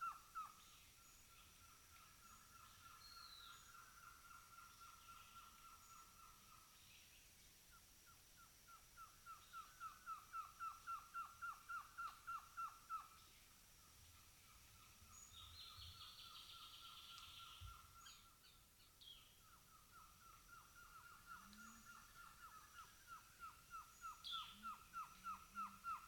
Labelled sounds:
Green-backed Trogon (Trogon viridis)